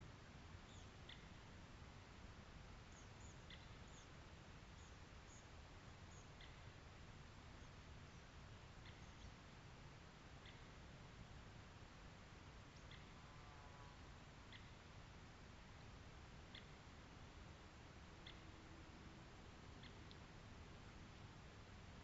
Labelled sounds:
Eurasian Three-toed Woodpecker (Picoides tridactylus)
- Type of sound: call
- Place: Urzhumskoye lesnichestvo, Zvenigovsky District, Mari El Republic, Russian Federation
- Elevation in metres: 70
- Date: 2013-08-24 09:00